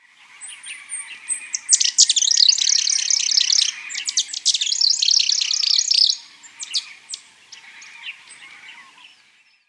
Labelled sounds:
White-winged Fairywren (Malurus leucopterus)
- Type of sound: song
- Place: Bowra Station, near Cunnamulla, Queensland, Australia
- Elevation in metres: 200
- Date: 2015-10-15 16:00